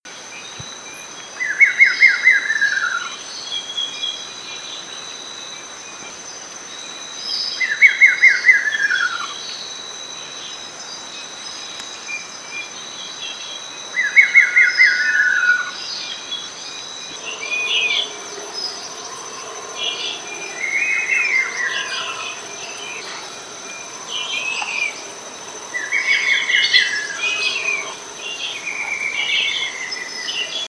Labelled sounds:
Amazonian Barred Woodcreeper (Dendrocolaptes certhia)
- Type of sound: song
- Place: Presidente Figueiredo, Amazonas, Brazil
- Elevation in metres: 70
- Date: 2019-08-03 6:54